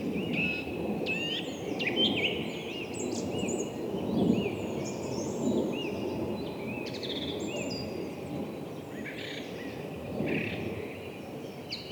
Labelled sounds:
Song Thrush (Turdus philomelos)
- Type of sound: song